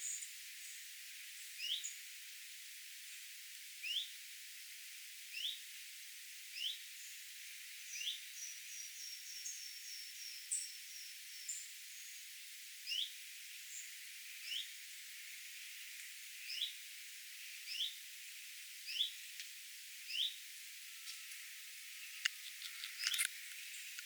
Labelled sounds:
Common Chiffchaff (Phylloscopus collybita)
- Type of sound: call